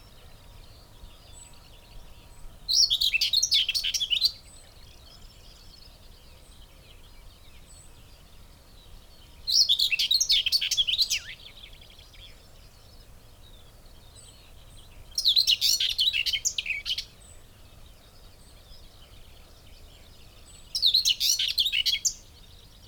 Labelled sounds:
Common Whitethroat (Curruca communis)
- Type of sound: song